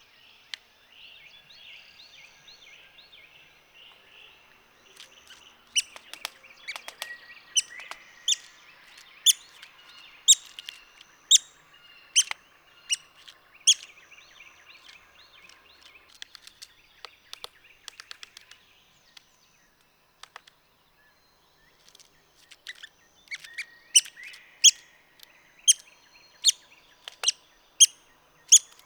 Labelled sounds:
Red-cockaded Woodpecker (Leuconotopicus borealis)